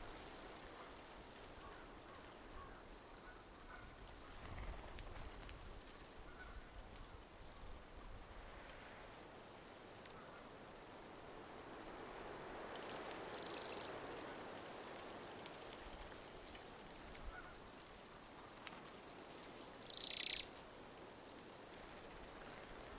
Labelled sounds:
Bohemian Waxwing (Bombycilla garrulus)
- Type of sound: song